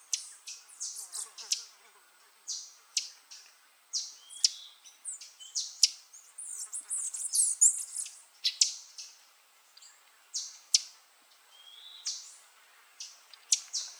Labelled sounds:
Paradise Tanager (Tangara chilensis)
- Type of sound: call
- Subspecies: chilensis
- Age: adult
- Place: Sadiri Lodge, Bolivia
- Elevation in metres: 900
- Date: 2023-11-06 17:12
- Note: the hard chips; other tanagers present, probably behind some of the other calls